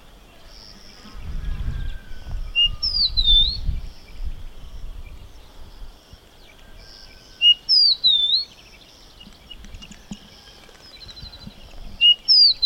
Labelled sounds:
Rufous-naped Lark (Mirafra africana)
- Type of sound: call